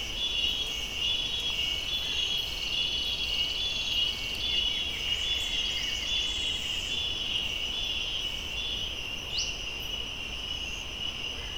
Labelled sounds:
Plain Xenops (Xenops minutus)